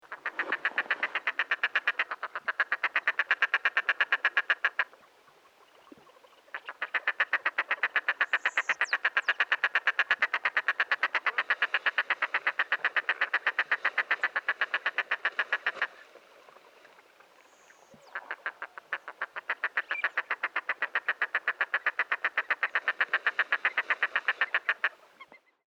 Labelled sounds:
Crested Duck (Lophonetta specularioides)
- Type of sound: call
- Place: Laguna near Lagunillas, Jujuy, Argentina
- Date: 2013-10-18 09:00